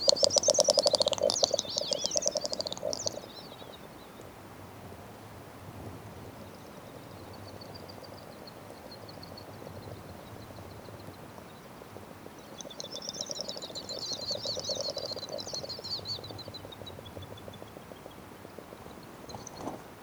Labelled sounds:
Great Snipe (Gallinago media)
- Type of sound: song